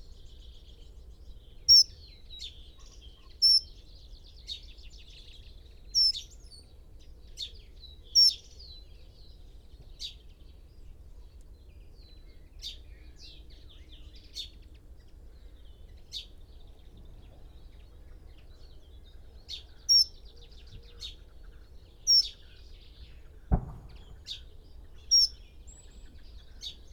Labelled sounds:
Dunnock (Prunella modularis)
- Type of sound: call